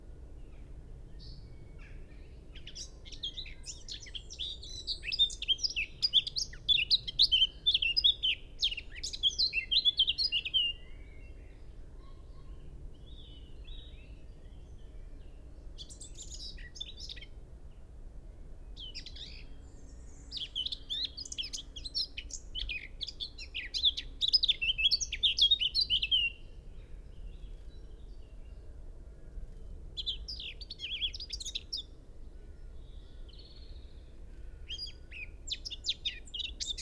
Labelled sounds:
Eurasian Blackcap (Sylvia atricapilla)
- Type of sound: song
- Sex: male
- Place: Ryedale District (near West Heslerton), North Yorkshire, England, United Kingdom
- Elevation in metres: 170
- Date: 2015-04-21 07:56